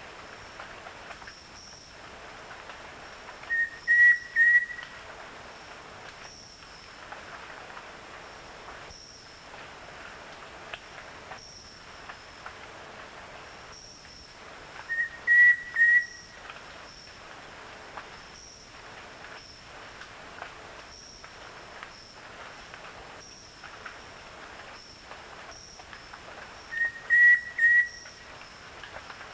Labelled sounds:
Yellow-breasted Antpitta (Grallaria flavotincta)
- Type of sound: song